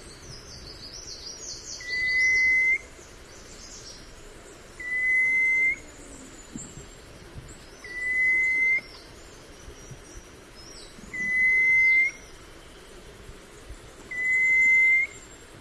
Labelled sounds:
Bicolored Antpitta (Grallaria rufocinerea)
- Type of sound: song